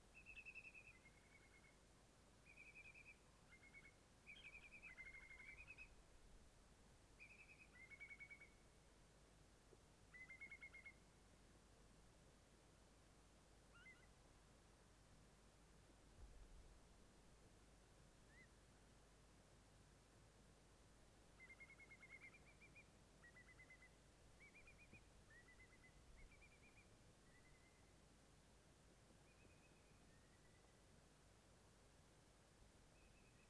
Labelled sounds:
Eurasian Whimbrel (Numenius phaeopus)
- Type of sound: nocturnal flight call